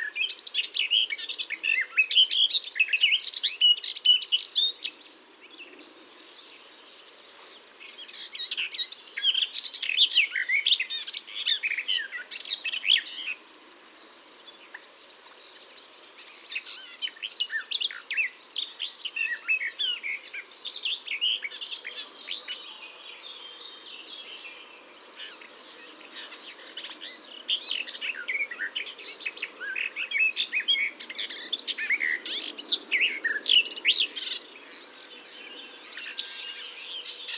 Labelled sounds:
Garden Warbler (Sylvia borin)
- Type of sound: song